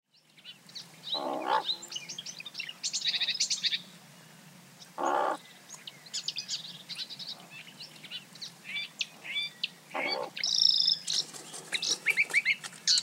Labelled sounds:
Northern Raven (Corvus corax)
- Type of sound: call
- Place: Lümanda vald, Saaremaa, Estonia
- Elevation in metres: 0
- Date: 2017-06-16 22:21
- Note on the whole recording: A lot of activity but I could not see what was happening. There were at least two. Recorded from webcam Beaver (Kobras), Lümanda vald, Saaremaa, Estonia